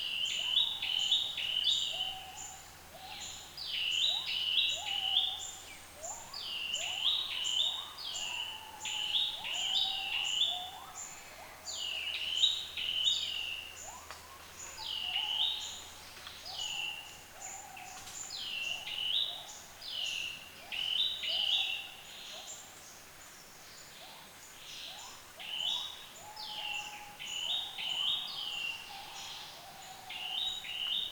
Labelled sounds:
Dark-necked Tailorbird (Orthotomus atrogularis)